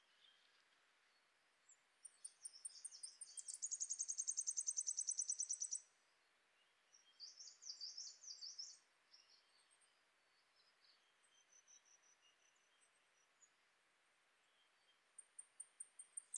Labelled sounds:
Gansu Leaf Warbler (Phylloscopus kansuensis)
- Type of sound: song